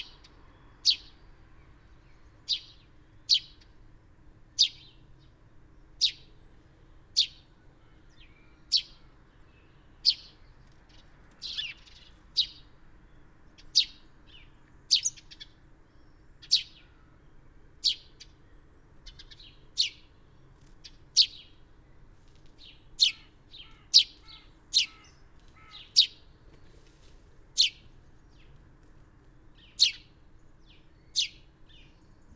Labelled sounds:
Eurasian Tree Sparrow (Passer montanus)
- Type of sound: call